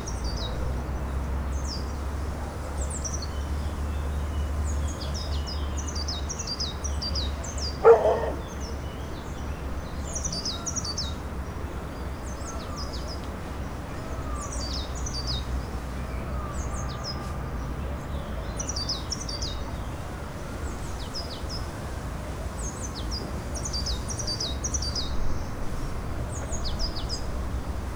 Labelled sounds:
African Blue Tit (Cyanistes teneriffae)
- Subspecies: ultramarinus
- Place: 01 Juin (near Tunis), El Menzah, Tunis Governorate, Tunisia
- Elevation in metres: 50
- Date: 2013-05-29 08:00